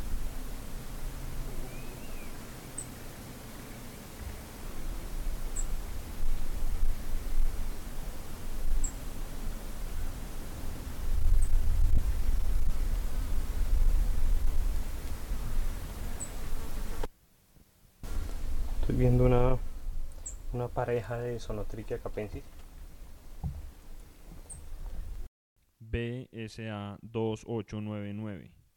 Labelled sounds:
Rufous-collared Sparrow (Zonotrichia capensis)
- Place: PNN Chiribiquete, cuñaré, Colombia
- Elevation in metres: 350
- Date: 2000-01-11